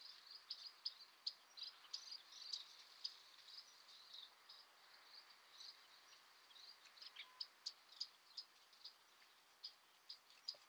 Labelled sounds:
White-rumped Munia (Lonchura striata)
- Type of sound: call